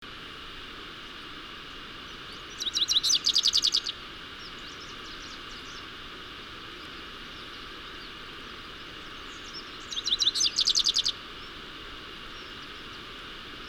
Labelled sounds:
European Goldfinch (Carduelis carduelis)
- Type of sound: call, song
- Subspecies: paropanisi
- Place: Ala Archa NP, Chuy Province, Kyrgyzstan
- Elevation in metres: 2500
- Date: 2005-07-24 10:00
- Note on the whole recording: First song, then a much shortened break, then a small flock first on tree, then flying